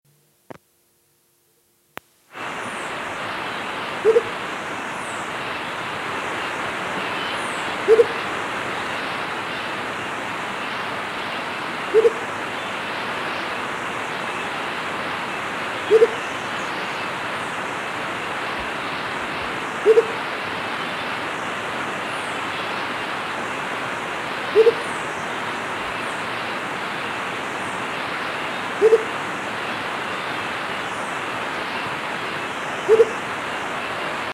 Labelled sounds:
Andean Motmot (Momotus aequatorialis)
- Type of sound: song
- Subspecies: aequatorialis
- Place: Ibague, Tolima, Colombia
- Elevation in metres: 1900
- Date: 2007-05-23
- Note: just north of town